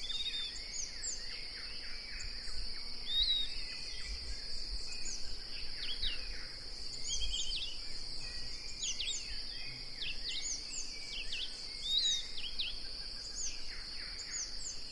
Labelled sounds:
Piratic Flycatcher (Legatus leucophaius)
- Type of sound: song